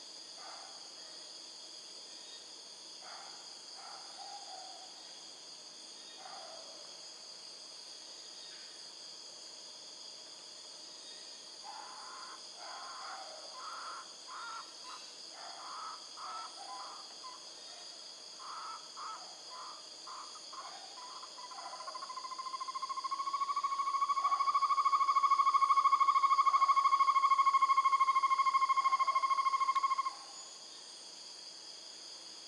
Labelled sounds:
Asian Barred Owlet (Glaucidium cuculoides)
- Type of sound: song